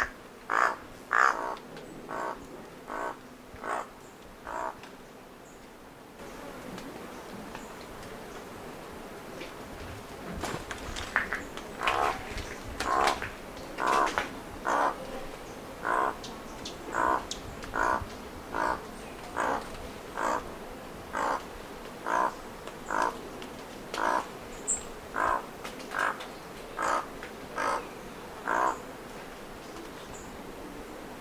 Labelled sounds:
White-throated Toucanet (Aulacorhynchus albivitta)